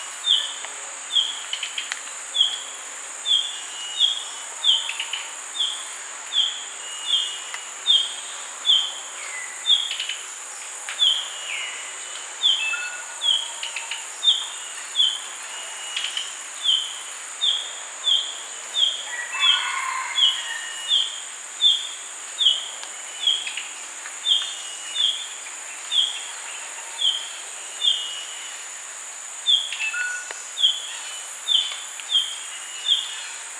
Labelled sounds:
Green-backed Flycatcher (Ficedula elisae)
- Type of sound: call
- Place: Central Catchment Nature Reserve, Singapore
- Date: 2020-02-12 09:12